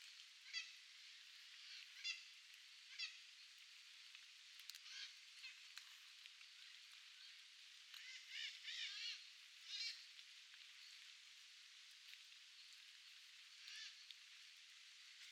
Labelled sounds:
Red-shouldered Macaw (Diopsittaca nobilis)
- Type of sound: call, flight call
- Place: Jardim Botanico, Rio de Janeiro, Brazil
- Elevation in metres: 20
- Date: 2016-11-04 17:00
- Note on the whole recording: Several birds conversing while foraging in a palm tree. At 03:19, the fly off, giving flight calls. Recording filtered